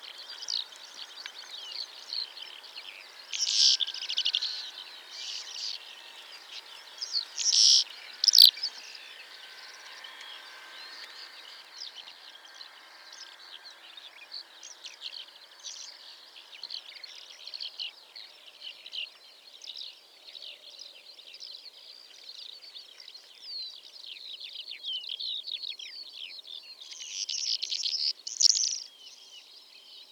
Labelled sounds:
Calandra Lark (Melanocorypha calandra)
- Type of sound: call, flight call, song
- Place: Saint-Martin-de-Crau, Bouches-du-Rhône, Provence-Alpes-Côte d'Azur, France
- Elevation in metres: 20
- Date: 2018-04-14 08:00